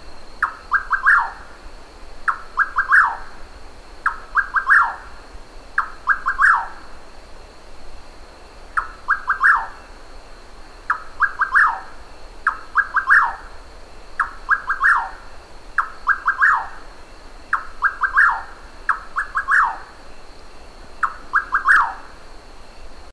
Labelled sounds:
Rufous Nightjar (Antrostomus rufus)
- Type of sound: song